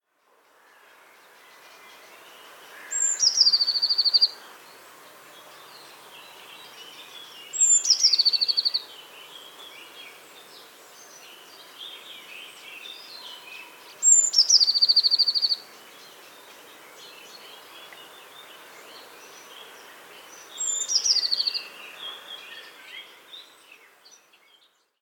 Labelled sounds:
Eurasian Blue Tit (Cyanistes caeruleus)
- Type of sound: call
- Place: Verona, Provincia di Verona, Veneto, Italy
- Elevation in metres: 80
- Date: 2019-03-31 09:00